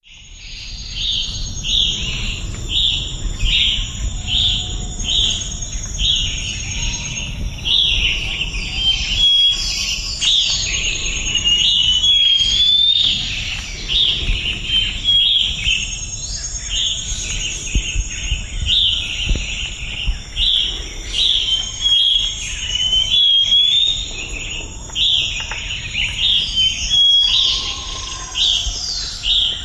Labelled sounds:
Yellow-bellied Bulbul (Alophoixus phaeocephalus)
- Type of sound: song
- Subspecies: phaeocephalus
- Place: Johor, Panti Forest Reserve, Malaysia
- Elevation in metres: 30
- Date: 2012-07-15 11:00